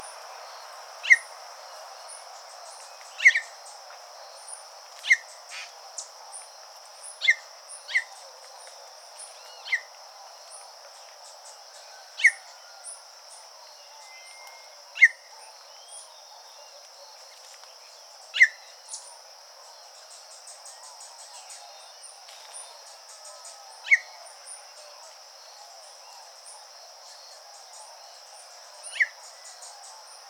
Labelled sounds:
Mexican Cacique (Cassiculus melanicterus)
- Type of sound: call
- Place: Puerto Arista, Chiapas, Mexico
- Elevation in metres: 3
- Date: 2006-01-07 9:30